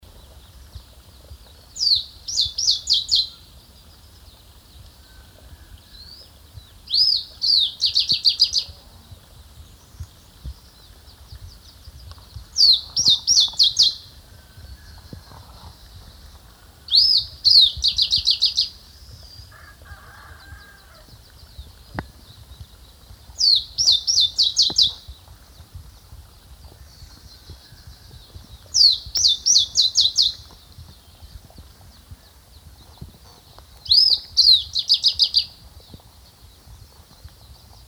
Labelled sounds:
Yellow-breasted Brushfinch (Atlapetes latinuchus)
- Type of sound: song
- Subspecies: spodionotus
- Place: Cotopaxi: 1 km SSE Quillotuna, Ecuador
- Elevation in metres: 3150
- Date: 1994-03-30 06:35